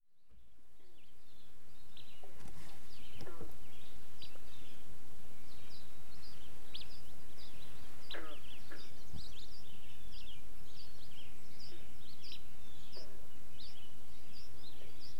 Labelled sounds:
Alder Flycatcher (Empidonax alnorum)
- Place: Watervale Bog, W Weisner's Pond R2T, Canada
- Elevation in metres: 40
- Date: 2020-07-19 08:14